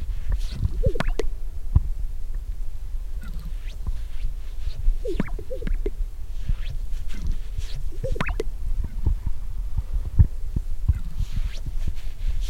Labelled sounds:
Sage Grouse (Centrocercus urophasianus)
- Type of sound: lekking